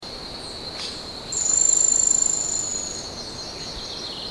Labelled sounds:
Speckle-chested Piculet (Picumnus steindachneri)
- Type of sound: song
- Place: Affluentes, Peru
- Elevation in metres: 1418
- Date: 2011-09-14